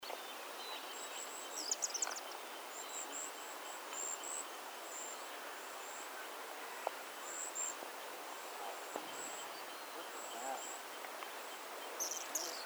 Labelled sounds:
Band-rumped Swift (Chaetura spinicaudus)
- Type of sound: flight call
- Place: Poti Hill, N Palumeu, Suriname
- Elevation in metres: 195
- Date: 2011-03-12 12:15
- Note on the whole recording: Calls from flyby group of about 5 birds performing chases over large granite plate